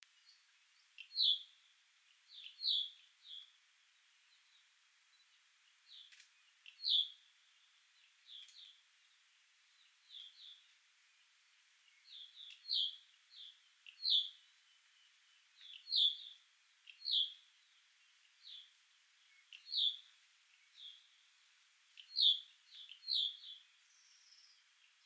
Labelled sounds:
Apapane (Himatione sanguinea)
- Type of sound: call
- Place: Alaka'i Swamp trail, Kaua'i, Hawaii, United States
- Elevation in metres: 1100
- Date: 2015-01-09 15:00